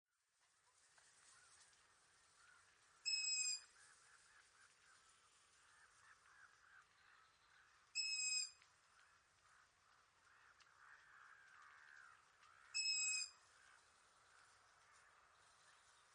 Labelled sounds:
Long-eared Owl (Asio otus)
- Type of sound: call
- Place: Natuurkampeerterrein de Knotwilg (near Werkendam), Land van Altena, Noord-Brabant, Netherlands
- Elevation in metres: 0
- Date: 2019-05-31 23:00
- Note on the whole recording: roepend vanuit een bosje